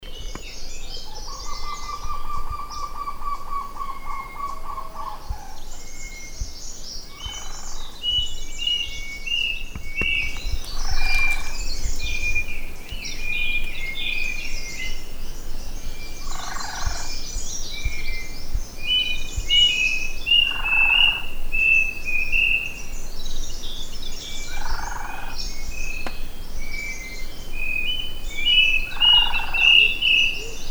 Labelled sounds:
Moustached Kingfisher (Actenoides bougainvillei)
- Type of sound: call, song
- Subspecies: excelsus
- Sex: male
- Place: Chupukama Ridge Guadalcanal 1470m, Solomon Islands
- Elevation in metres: 1470
- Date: 2015-09-17 08:08
- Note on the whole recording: The song at the beginning made by an unseen bird estimated to be c150m distance. The other notes were made by a male, seen nearby calling from about 1.5m off the ground